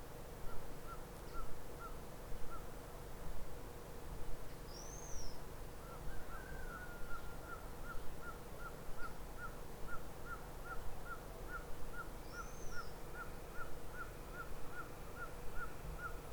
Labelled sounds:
Slaty-backed Chat-Tyrant (Ochthoeca cinnamomeiventris)